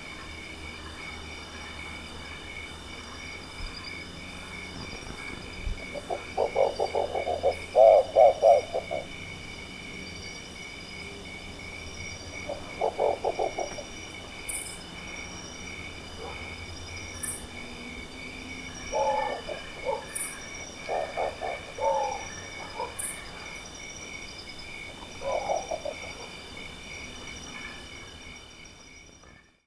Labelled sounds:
Rusty-barred Owl (Strix hylophila)
- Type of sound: duet